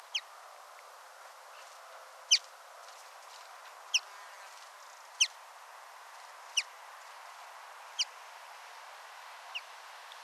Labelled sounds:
Common Chaffinch (Fringilla coelebs)
- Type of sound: flight call
- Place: Forêt de Sénart (near Draveil), Essonne, Île-de-France, France
- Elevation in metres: 90
- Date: 2006-09-30 09:35